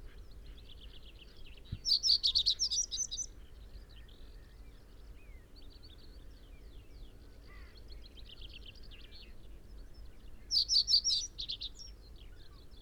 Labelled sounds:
Common Reed Bunting (Emberiza schoeniclus)
- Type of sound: song